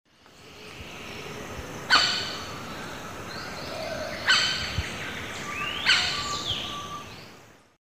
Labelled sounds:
Black-necked Red Cotinga (Phoenicircus nigricollis)
- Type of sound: call
- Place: Morona-Santiago: Taisha, Ecuador
- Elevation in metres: 450